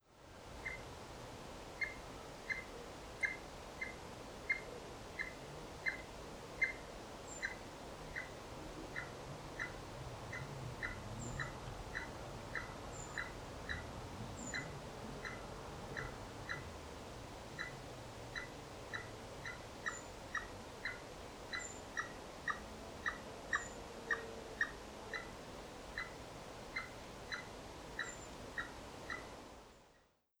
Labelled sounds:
Grey-headed Woodpecker (Picus canus)
- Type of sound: call
- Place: Baggböle, Umeå, Västerbottens län, Sweden
- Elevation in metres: 10
- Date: 2021-02-07 15:00